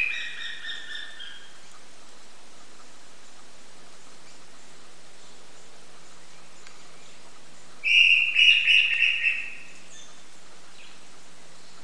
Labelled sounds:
Brown Tinamou (Crypturellus obsoletus)
- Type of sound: song